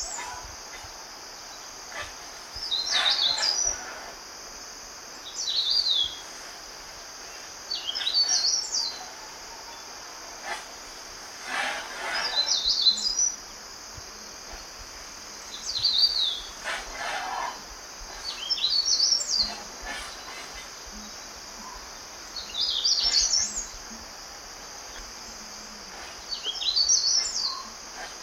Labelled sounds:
Numfor Leaf Warbler (Phylloscopus maforensis)
- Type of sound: song